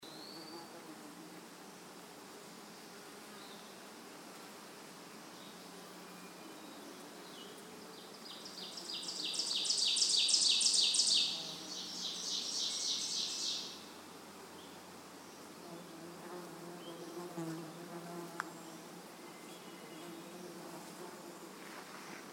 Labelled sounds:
Ovenbird (Seiurus aurocapilla)
- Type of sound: alarm call, song
- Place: Hector, Schuyler County, New York, United States
- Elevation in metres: 500
- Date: 2018-06-17 12:00